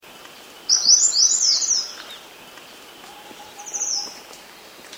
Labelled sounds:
Yellow-vented Warbler (Phylloscopus cantator)
- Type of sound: song
- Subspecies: cantator
- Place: Below Bompu Camp Eagles Nest at 1200 m, India
- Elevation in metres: 1200
- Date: 2013-04-07 16:30